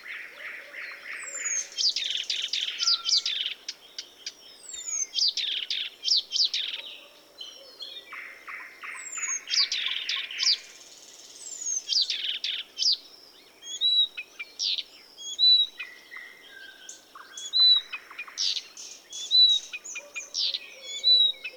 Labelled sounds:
Blyth's Reed Warbler (Acrocephalus dumetorum)